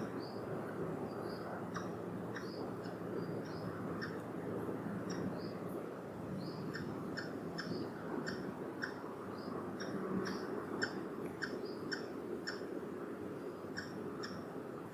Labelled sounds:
Grey-headed Woodpecker (Picus canus)